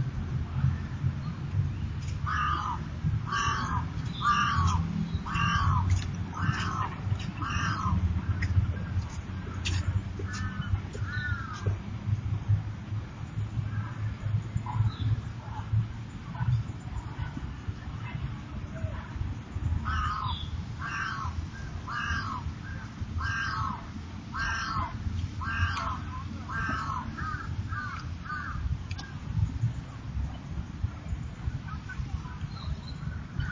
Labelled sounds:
Large-billed Crow (Corvus macrorhynchos)